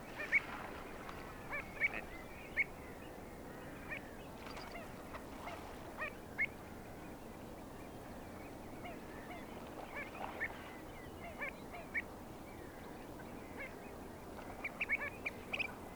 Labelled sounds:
Gadwall (Mareca strepera)
- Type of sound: call